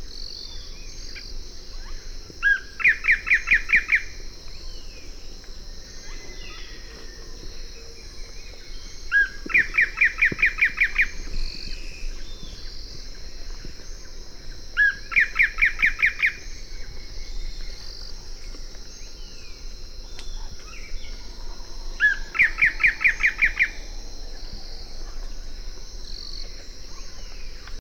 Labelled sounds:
Blackish Antbird (Cercomacroides nigrescens)
- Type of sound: song